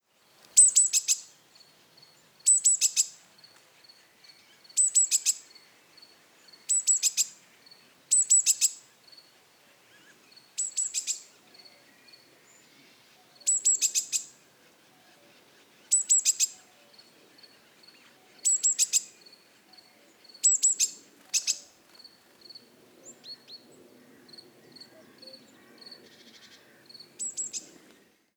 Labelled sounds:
Great Tit (Parus major)
- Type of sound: alarm call
- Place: Lisle-sur-Tarn, Tarn, Occitanie, France
- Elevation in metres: 260
- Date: 2017-05-13 20:15
- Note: Blue Tit -like call